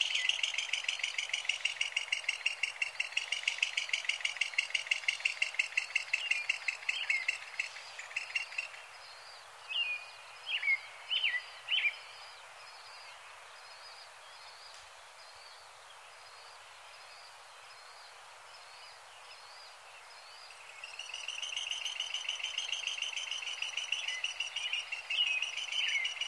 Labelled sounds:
American Barn Owl (Tyto furcata)
- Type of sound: begging call